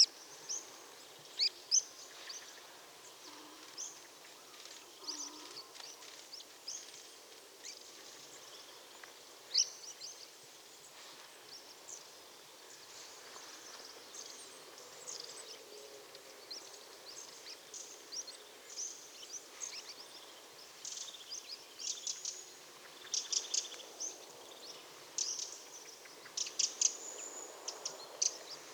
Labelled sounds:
Water Pipit (Anthus spinoletta)
- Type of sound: flight call